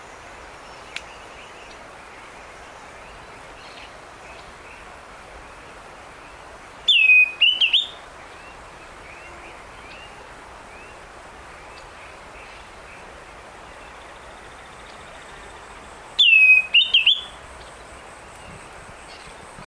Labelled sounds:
Greenish Schiffornis (Schiffornis virescens)
- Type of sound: song